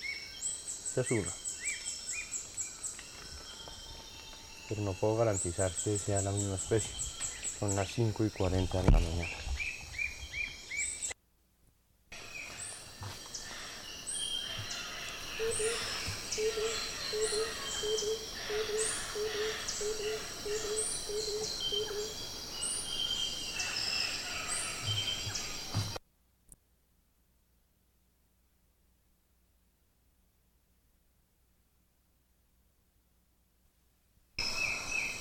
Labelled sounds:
Pearly Antshrike (Megastictus margaritatus)